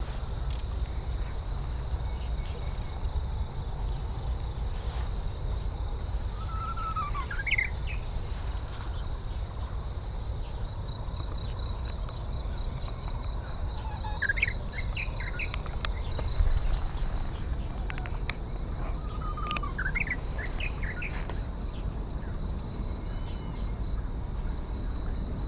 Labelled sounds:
Manchurian Bush Warbler (Horornis canturians)
- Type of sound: song
- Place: Gongliao District, New Taipei City, Taiwan
- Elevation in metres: 20
- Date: 2023-03-01 07:43